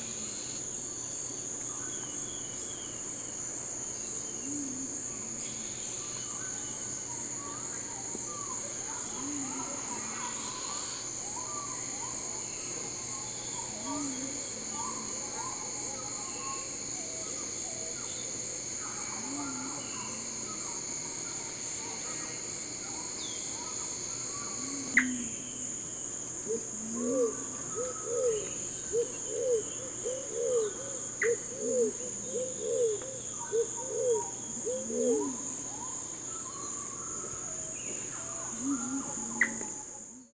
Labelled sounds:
Claret-breasted Fruit Dove (Ptilinopus viridis)
- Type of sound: song